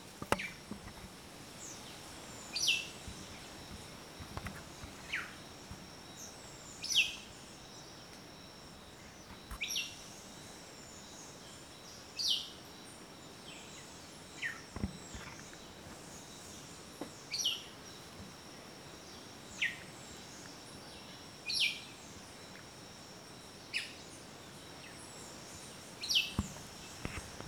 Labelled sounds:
Pearly-eyed Thrasher (Margarops fuscatus)
- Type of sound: song
- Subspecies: fuscatus
- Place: Saba, Netherlands
- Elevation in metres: 500
- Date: 2013-02-18 07:43
- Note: 12 notes of simple, alternating-noted song. Presumably (but not certain) was same individual mentioned in BRTR cut XC214981 that was observed scolding just prior to this. At least 1-2 others can be heard singing in background